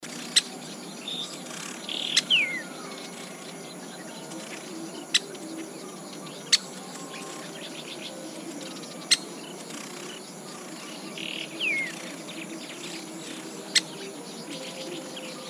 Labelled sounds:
Freckle-breasted Woodpecker (Dendrocopos analis)
- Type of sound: call
- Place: Phnom Krom Marsh, nr Siem Reap, Cambodia
- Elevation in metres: 10
- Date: 2013-03-13 09:25
- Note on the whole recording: A pair of birds in a hedge (including scattered trees) alongside the marsh - not the sort of habitat I had expected to find this species in. Same birds as on XC127925